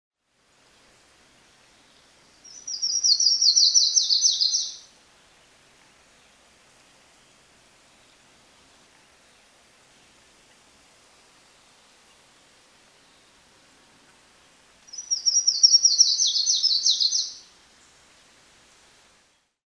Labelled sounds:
Yellow-throated Warbler (Setophaga dominica)
- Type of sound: song
- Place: Lost Maples State Natural Area, Texas, United States
- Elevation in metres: 700
- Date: 2015-05-07 08:40